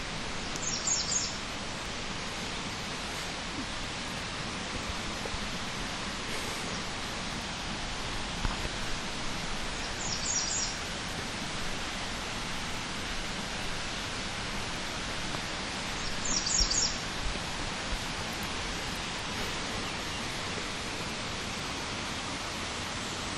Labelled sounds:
American Redstart (Setophaga ruticilla)
- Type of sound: song